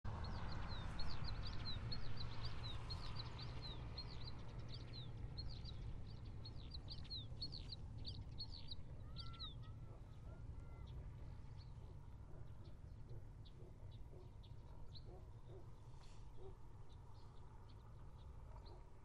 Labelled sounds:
Black-winged Snowfinch (Montifringilla adamsi)
- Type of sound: song
- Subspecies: xerophila
- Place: c35km west of RuoErGai, Sichuan, China
- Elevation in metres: 3500
- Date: 2016-05-27 09:30
- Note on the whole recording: Rather poor recording (lots of traffic in background, yak herders yelling etc.) of a presumed male, but as there is nothing else on XC, why not? Recorded in comparatively well-vegetated shallow ravine, with many low shrubs and grassy areas, the bird is initially singing during low display flight, while subsequent notes are given from the ground